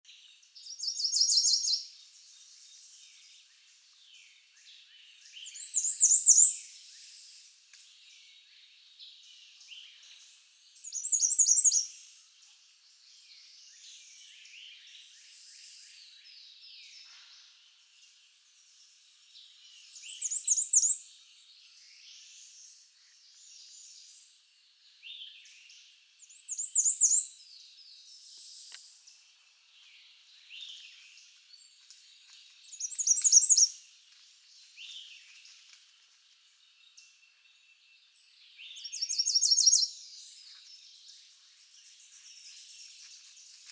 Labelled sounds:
American Redstart (Setophaga ruticilla)
- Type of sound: song
- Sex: male
- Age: adult
- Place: Greer Crossing Campground, Mark Twain NF, Missouri, United States
- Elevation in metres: 180
- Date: 2023-05-10 07:47
- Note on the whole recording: we saw an adult male American Redstart here, but not actually singing; many songs sound like Redstart; the songs are interesting for their variety; I cannot exclude Black-and-white, though most seem to short and simple